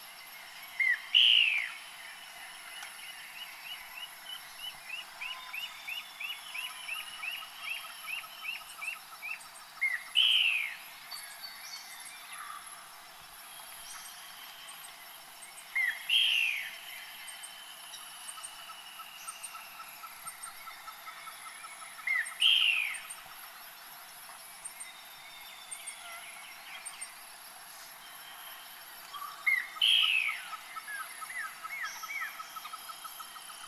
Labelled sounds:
Riparian Antbird (Cercomacroides fuscicauda)
- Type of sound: song